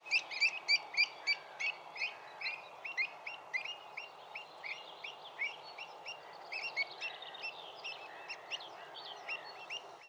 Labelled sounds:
Pied Avocet (Recurvirostra avosetta)
- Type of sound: call
- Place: Äspet, Kristianstad Municipality, Skåne län, Sweden
- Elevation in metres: 0
- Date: 2019-05-29 06:00